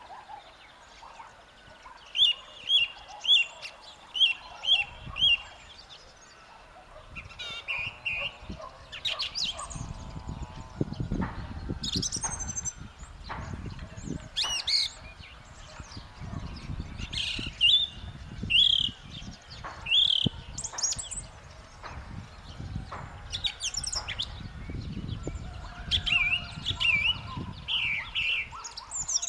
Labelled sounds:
Song Thrush (Turdus philomelos)
- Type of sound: song